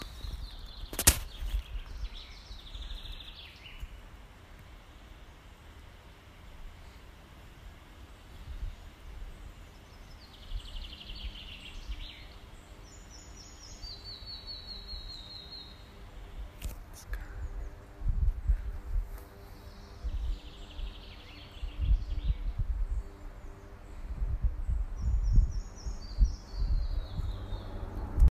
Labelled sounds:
Red-breasted Flycatcher (Ficedula parva)
- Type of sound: song
- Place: Chvalčov, Kroměříž, Zlínský kraj, Czech Republic
- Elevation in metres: 700
- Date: 2017-05-08 12:00